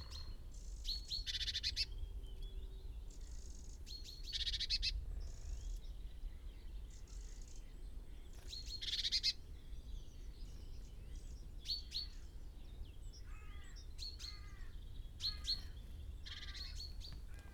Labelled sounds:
Great Tit (Parus major)
- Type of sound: call